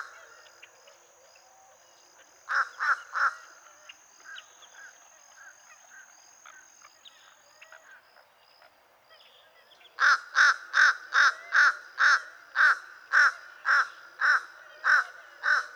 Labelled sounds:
Fish Crow (Corvus ossifragus)
- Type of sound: call